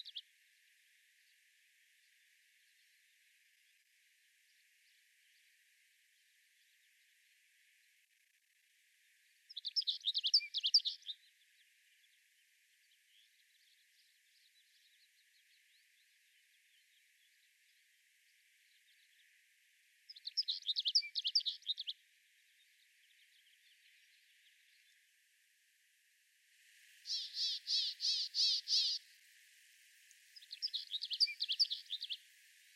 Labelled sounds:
Bell's Sparrow (Artemisiospiza belli)
- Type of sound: song